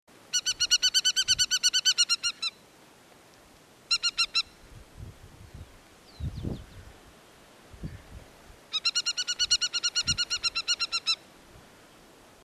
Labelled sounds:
Aplomado Falcon (Falco femoralis)
- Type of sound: alarm call
- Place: Los Tapes, Lavalleja, Uruguay
- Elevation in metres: 00
- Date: 2010-11-27 15:50